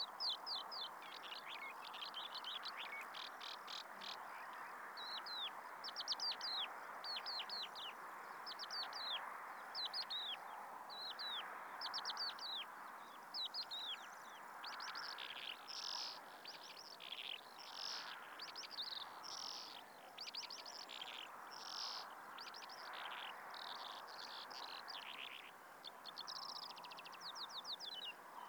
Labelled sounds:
Calandra Lark (Melanocorypha calandra)
- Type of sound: song